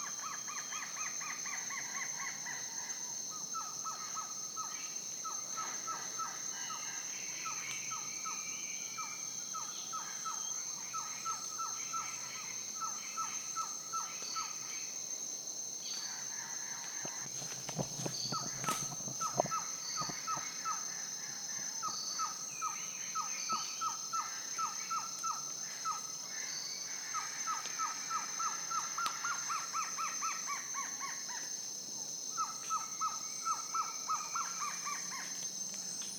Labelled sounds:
Green-backed Trogon (Trogon viridis)